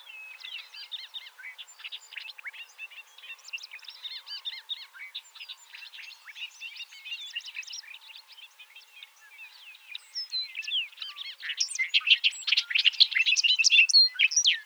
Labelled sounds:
Bobolink (Dolichonyx oryzivorus)
- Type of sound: song